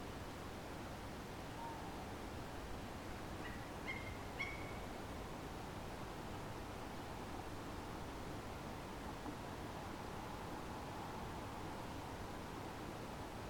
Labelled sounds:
Tawny Owl (Strix aluco)
- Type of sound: call, song
- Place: Great Britain (near London), Greater London, England, United Kingdom
- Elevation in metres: 70
- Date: 2020-09-11 04:30